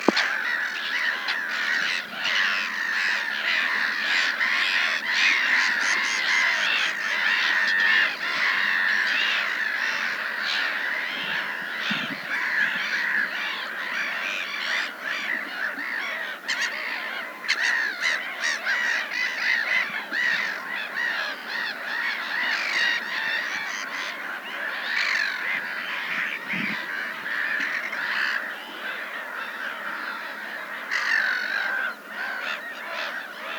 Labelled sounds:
Black-headed Gull (Chroicocephalus ridibundus)
- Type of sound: call
- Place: Brandenburg (near Zehdenick), Brandenburg, Germany
- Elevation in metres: 50
- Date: 2017-03-26 15:30
- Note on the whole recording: a colony (about 100 birds)